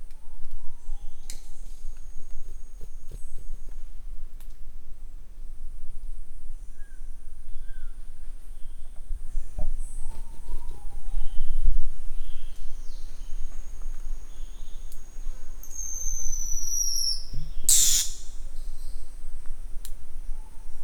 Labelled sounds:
Red-capped Manakin (Ceratopipra mentalis)
- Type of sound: song